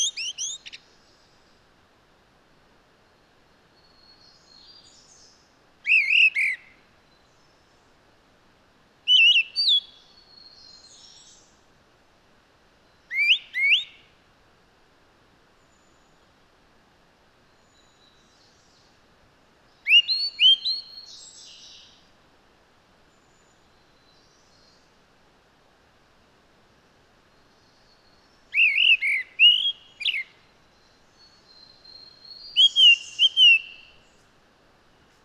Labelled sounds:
Grey-winged Blackbird (Turdus boulboul)
- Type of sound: song